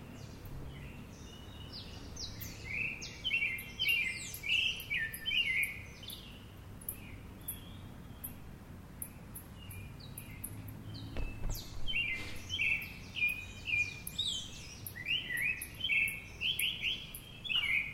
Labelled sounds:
Black-billed Thrush (Turdus ignobilis)
- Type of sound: dawn song